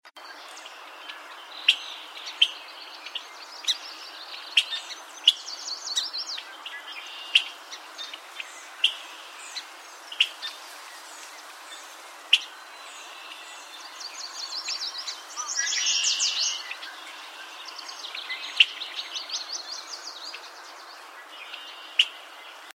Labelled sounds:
Red-winged Blackbird (Agelaius phoeniceus)
- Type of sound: call
- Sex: male
- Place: Palmyra, NJ, United States
- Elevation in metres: 0
- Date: 2008-05-01 07:30